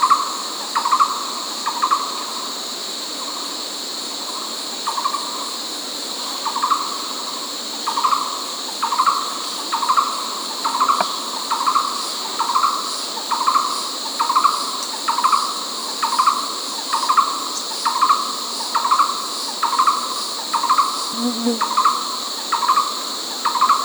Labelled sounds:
Indochinese Barbet (Psilopogon annamensis)
- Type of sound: song